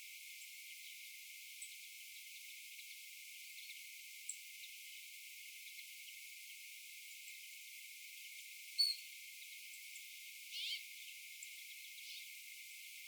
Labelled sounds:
Common Chiffchaff (Phylloscopus collybita)
- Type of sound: call